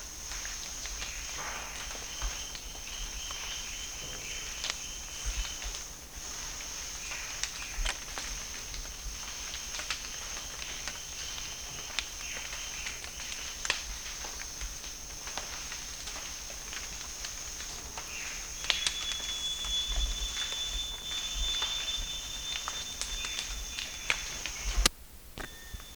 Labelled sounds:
Great Black Hawk (Buteogallus urubitinga)
- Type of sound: call